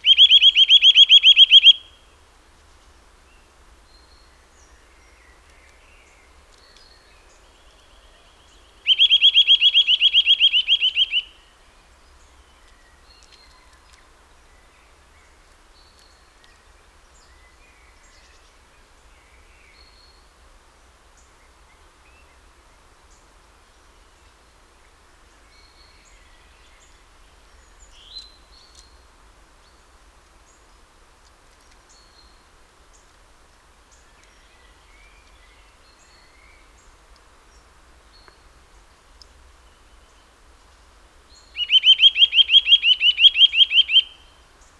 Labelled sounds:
Eurasian Nuthatch (Sitta europaea)
- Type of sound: song